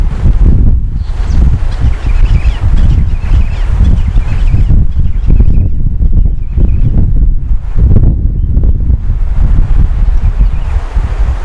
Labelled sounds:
Wallacean Cuckooshrike (Coracina personata)
- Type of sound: call
- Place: Subo, Apui, Alor, Indonesia
- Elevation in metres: 1100
- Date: 2009-08-31 00:00